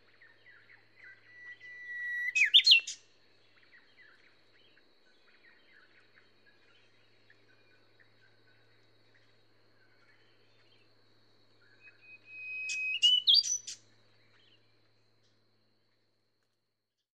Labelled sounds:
Fiji Bush Warbler (Horornis ruficapilla)
- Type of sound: song